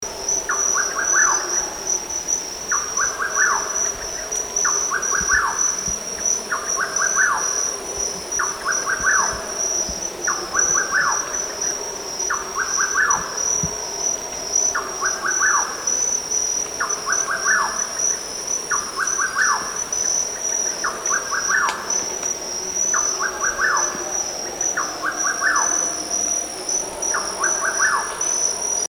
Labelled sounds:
Rufous Nightjar (Antrostomus rufus)
- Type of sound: song
- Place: Caracaraí, Roraima, Brazil
- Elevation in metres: 50
- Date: 2018-11-08 05:00